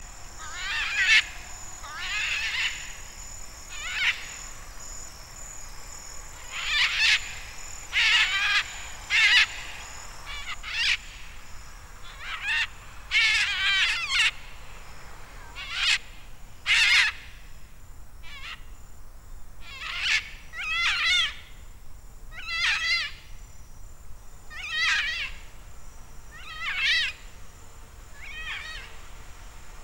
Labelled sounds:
Red-and-green Macaw (Ara chloropterus)